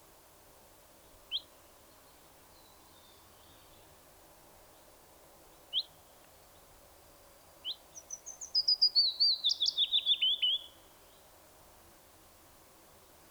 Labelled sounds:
Willow Warbler (Phylloscopus trochilus)
- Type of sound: song